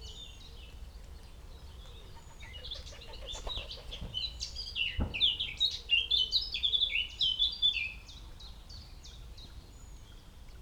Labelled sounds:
Eurasian Blackcap (Sylvia atricapilla)
- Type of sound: song